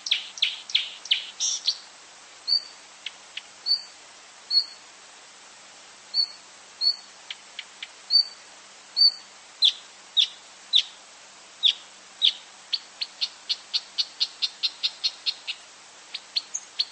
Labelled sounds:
Marsh Warbler (Acrocephalus palustris)
- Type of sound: song